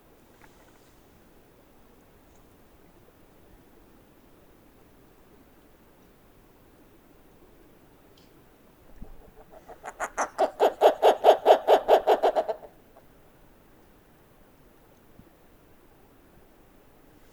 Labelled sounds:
Rufous-legged Owl (Strix rufipes)
- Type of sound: song